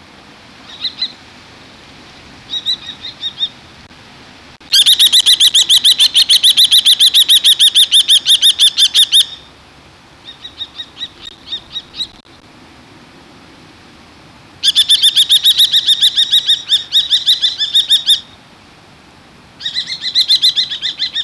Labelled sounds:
Common Kestrel (Falco tinnunculus)
- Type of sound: call